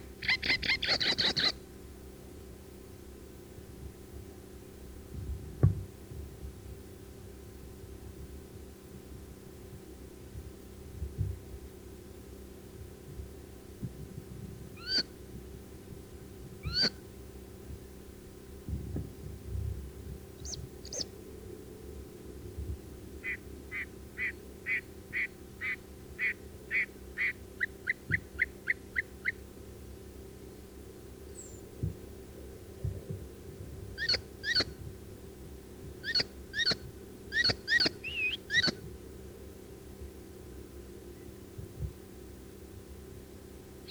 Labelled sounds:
Icterine Warbler (Hippolais icterina)